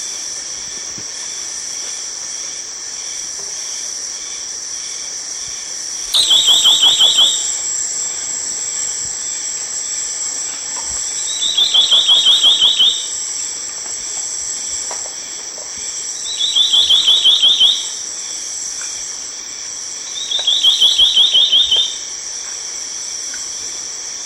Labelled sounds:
Lilac Kingfisher (Cittura cyanotis)